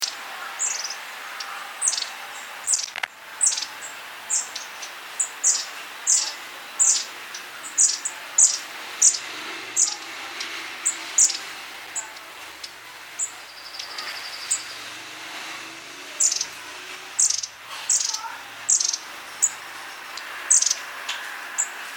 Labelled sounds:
Long-tailed Tit (Aegithalos caudatus)
- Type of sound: call
- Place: Algajola, Haute-Corse, Corse, France
- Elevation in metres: 20
- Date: 2018-10-08 12:00